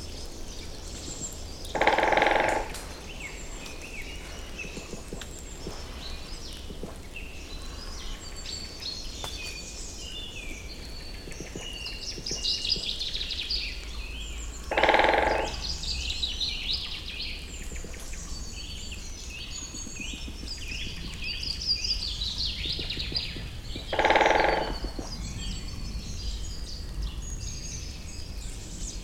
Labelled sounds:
Great Spotted Woodpecker (Dendrocopos major)